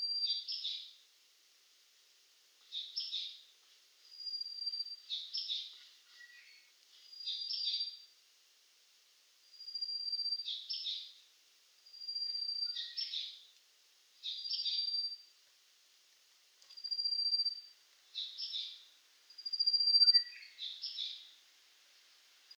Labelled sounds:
Rufous-faced Warbler (Abroscopus albogularis)
- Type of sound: song